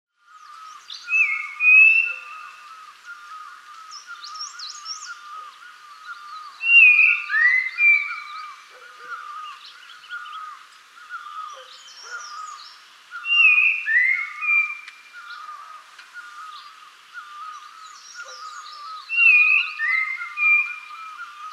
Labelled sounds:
Long-billed Thrush (Zoothera monticola)
- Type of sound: song
- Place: NW of Pangot, Uttarakhand, India
- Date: 2019-04-12 06:30